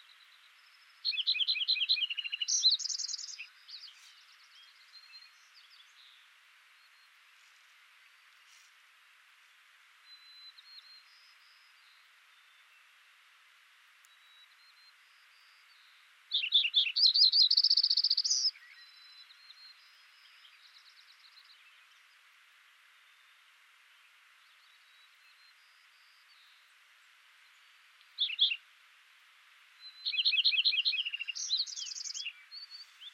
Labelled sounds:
Lincoln's Sparrow (Melospiza lincolnii)
- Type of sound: song